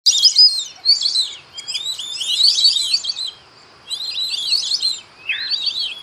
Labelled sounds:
White-faced Whistling Duck (Dendrocygna viduata)
- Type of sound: flight call, song
- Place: Psicultura - Goiânia, Goiânia, Goiás, Brazil
- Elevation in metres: 700
- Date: 2017-11-30 07:31